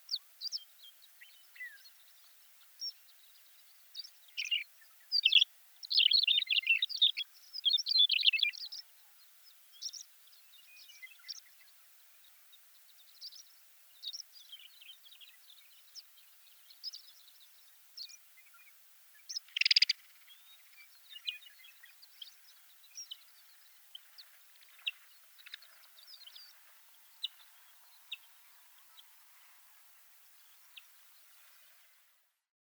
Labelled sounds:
Thick-billed Longspur (Rhynchophanes mccownii)